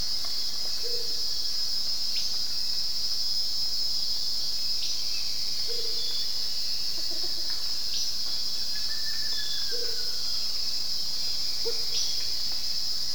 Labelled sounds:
Andean Motmot (Momotus aequatorialis)
- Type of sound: dawn song, song
- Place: Colombia Parque Regional Barbas-Bremen, Filandia, Quindio. Sector Bremen-La Popa, Colombia
- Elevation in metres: 1800
- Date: 2007-11-12 05:35